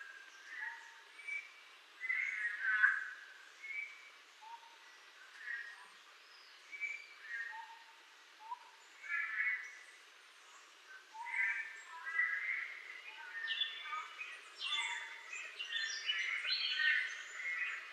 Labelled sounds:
Blue-throated Motmot (Aspatha gularis)
- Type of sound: call